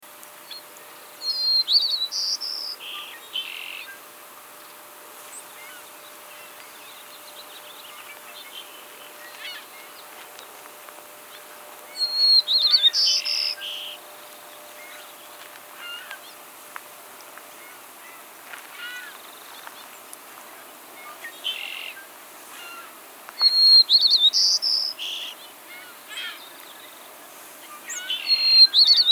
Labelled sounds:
White-crowned Sparrow (Zonotrichia leucophrys)
- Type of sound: song
- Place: Palo Alto Baylands, Santa Clara, California, United States
- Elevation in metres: 2
- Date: 2012-04-21 07:52
- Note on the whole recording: Let me gradually get to within 3-5m. Singing from a small bush at the edge of the parking lot near nature center building. Cut gets slightly louder toward the end as I gradually get closer. Recorded with internal microphone